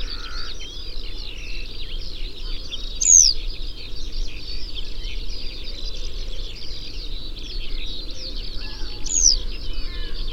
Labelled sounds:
Western Yellow Wagtail (Motacilla flava)
- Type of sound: call